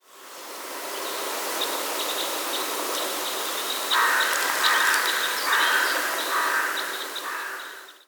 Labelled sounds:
Red Crossbill (Loxia curvirostra)
- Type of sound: call
- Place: Boscochiesanuova, Verona, Veneto, Italy
- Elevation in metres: 1100
- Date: 2017-02-18 12:00
- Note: Red Crossbill???? Forest, 1100 m osl